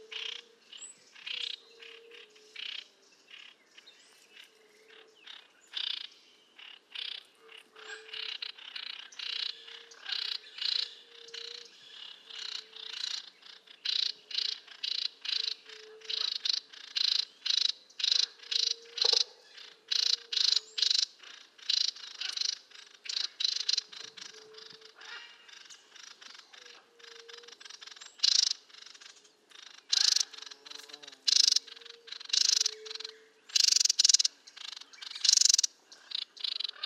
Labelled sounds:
Sinaloa Wren (Thryophilus sinaloa)